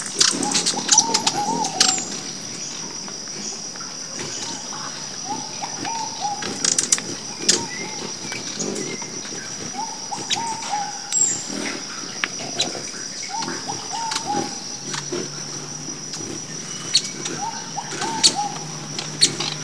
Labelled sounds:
Rufous-tailed Hummingbird (Amazilia tzacatl)
- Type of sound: call
- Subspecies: jucunda
- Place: Milpe Garden, Ecuador
- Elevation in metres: 400
- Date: 2017-10-31 10:30
- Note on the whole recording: Multiple Amazilia tzacatl at feeders, chasing other hummingbirds including at least one Heliodoxa jacula and a male Discosura conversii